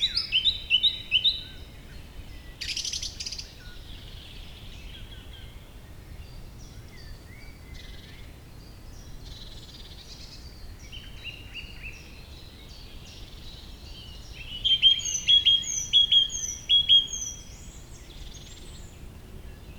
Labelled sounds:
Song Thrush (Turdus philomelos)
- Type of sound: song